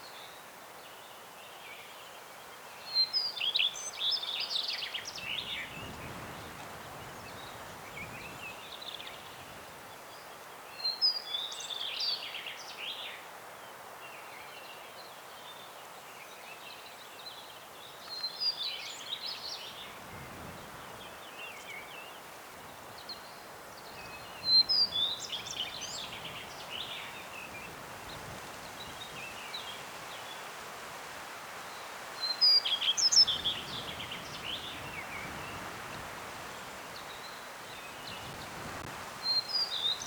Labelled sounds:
Common Redstart (Phoenicurus phoenicurus)
- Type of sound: song